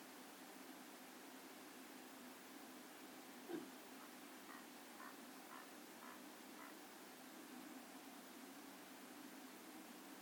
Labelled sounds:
Northern Raven (Corvus corax)
- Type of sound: nocturnal flight call
- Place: Great Britain (near Nafferton), East Riding of Yorkshire, England, United Kingdom
- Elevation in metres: 10
- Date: 2020-09-12 01:09
- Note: Deep, croaking NFC. Maybe heron sp? Egretta garzetta? or Corvus corone? Edit - Raven - Corvus corax. Confirmed by a number of sources off website